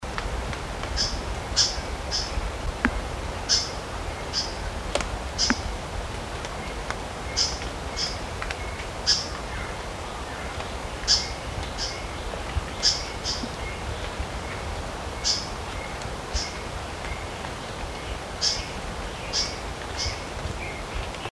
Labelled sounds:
White-collared Monarch (Symposiachrus vidua)
- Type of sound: call
- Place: lower Baranaigasi Ridge, Makira, Solomon Islands
- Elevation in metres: 350
- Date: 2006-12-06 07:10
- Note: Tape ref. B 226-235